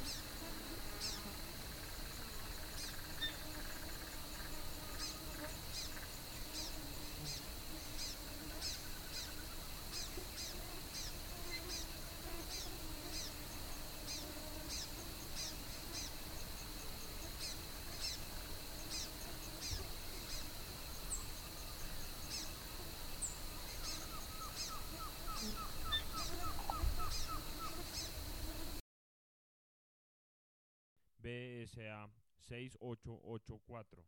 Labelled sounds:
Green-backed Trogon (Trogon viridis)